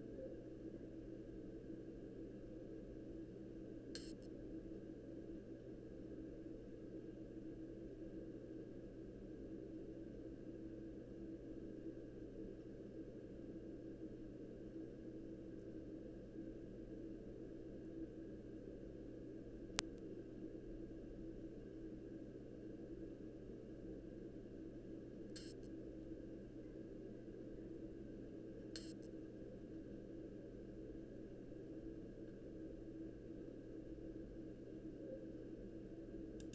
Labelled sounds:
More-modest Plump Bush-cricket (Isophya modestior)
- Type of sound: calling song